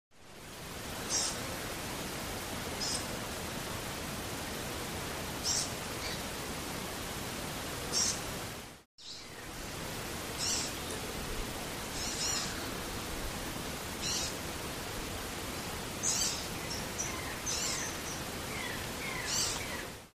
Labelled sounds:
Red-legged Honeycreeper (Cyanerpes cyaneus)
- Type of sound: call
- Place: Lamanai Outpost Lodge, Belize
- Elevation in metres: 20
- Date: 2011-03-30